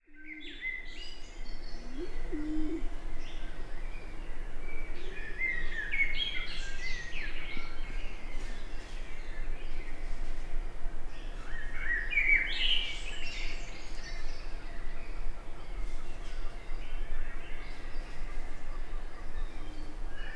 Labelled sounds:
Laurel Pigeon (Columba junoniae)
- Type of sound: song
- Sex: male
- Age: adult
- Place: Isla de la Palma (near Los Sauces), Santa Cruz de Tenerife, Canarias, Spain
- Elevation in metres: 600
- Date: 2022-04-20 19:30
- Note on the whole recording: Bird perched in a tree. Habitat: laurel forest